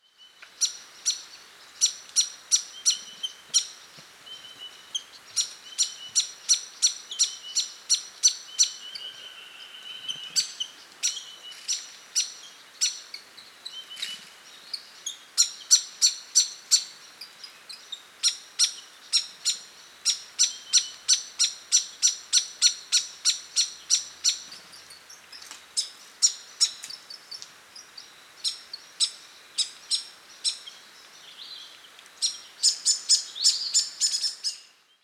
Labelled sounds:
Grey Fantail (Rhipidura albiscapa)
- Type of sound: call
- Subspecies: alisteri
- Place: Blue Mountains National Park South, New South Wales, Australia
- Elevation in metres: 500
- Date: 2014-05-06 08:00